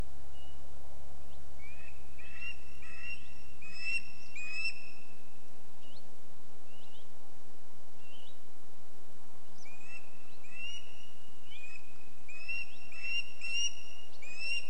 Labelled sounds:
Western Osprey (Pandion haliaetus)
- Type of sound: call
- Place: Great Britain (near Bellanoch), Argyll and Bute Council, Scotland, United Kingdom
- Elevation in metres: 50
- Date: 2021-08-18 18:30